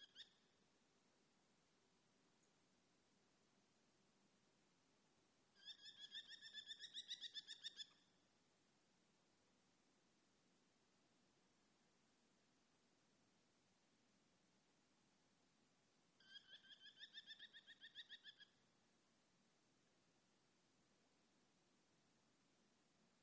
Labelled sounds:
Merlin (Falco columbarius)
- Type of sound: call